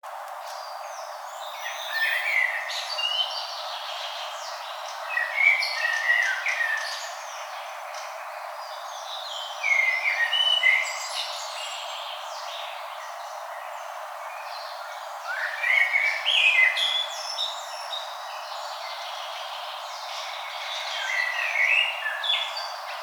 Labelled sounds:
Common Blackbird (Turdus merula)
- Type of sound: song
- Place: Cheboksary, gorod Cheboksary, Chuvashia, Russian Federation
- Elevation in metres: 180
- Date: 2016-05-21 10:30